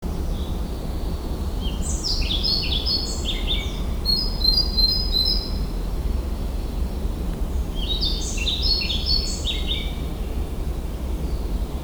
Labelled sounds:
European Pied Flycatcher (Ficedula hypoleuca)
- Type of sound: song
- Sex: male
- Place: Urzhumka, Zvenigovsky District, Mari El Republic, Russian Federation
- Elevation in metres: 60
- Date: 2014-05-22 09:30